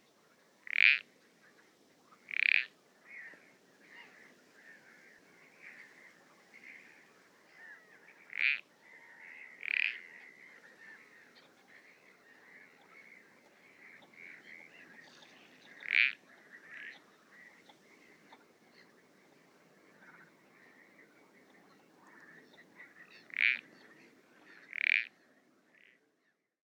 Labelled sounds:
Parsley Frog (Pelodytes punctatus)
- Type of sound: advertisement call